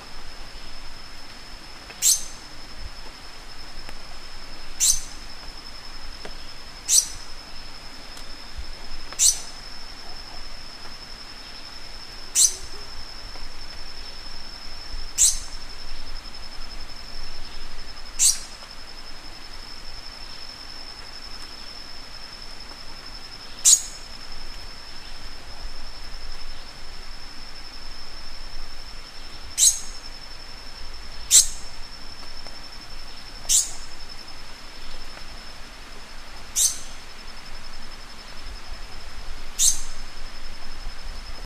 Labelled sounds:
Black-cheeked Gnateater (Conopophaga melanops)